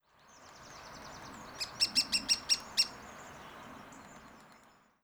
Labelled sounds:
Lesser Spotted Woodpecker (Dryobates minor)
- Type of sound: call
- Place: Monfragüe (near Villarreal de San Carlos), Cáceres, Extremadura, Spain
- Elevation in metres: 220
- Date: 2023-02-26 09:15